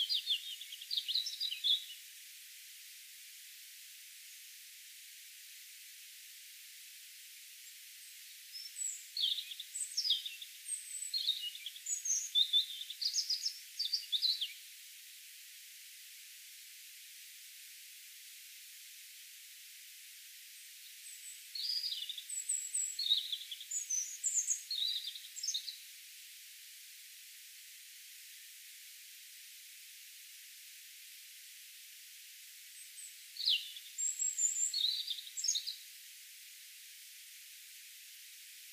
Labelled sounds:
European Robin (Erithacus rubecula)
- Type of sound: song